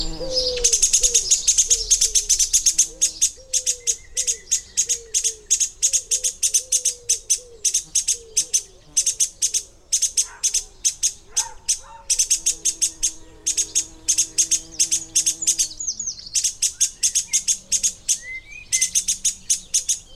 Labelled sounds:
Common Blackbird (Turdus merula)
- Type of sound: alarm call
- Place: Plouha, Côtes-d'Armor, Bretagne, France
- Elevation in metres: 70
- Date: 2020-06-07 09:30